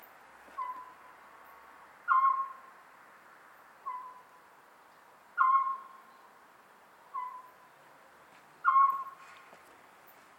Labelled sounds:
Cyprus Scops Owl (Otus cyprius)
- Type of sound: song
- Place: Oroklini, Larnaca, Cyprus
- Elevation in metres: 60
- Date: 2013-02-24 19:12